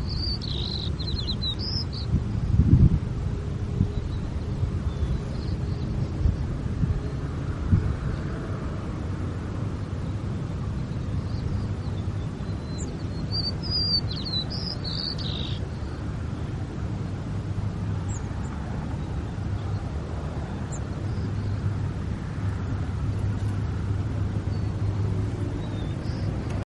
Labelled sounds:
White-crowned Sparrow (Zonotrichia leucophrys)